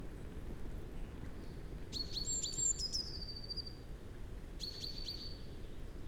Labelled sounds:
Eurasian Blue Tit (Cyanistes caeruleus)
- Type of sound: song
- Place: Ryedale District (near West Lutton), North Yorkshire, England, United Kingdom
- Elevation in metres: 90
- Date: 2017-03-14 06:15